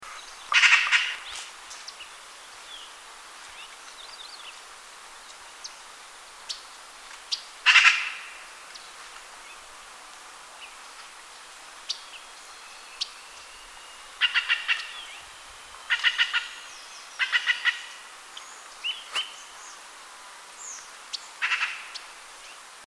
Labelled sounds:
Tufted Jay (Cyanocorax dickeyi)
- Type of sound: call
- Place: Reserva de la Chara Pinta (Tufted Jay Preserve), Sinaloa, Mexico
- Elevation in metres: 2200
- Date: 2015-04-14 10:59